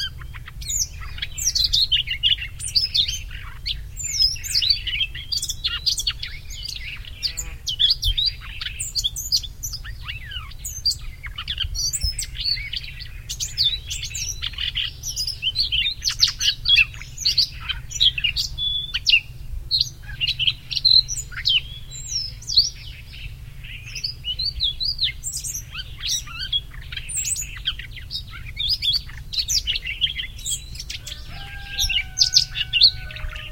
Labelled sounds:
Siberian Rubythroat (Calliope calliope)
- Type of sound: song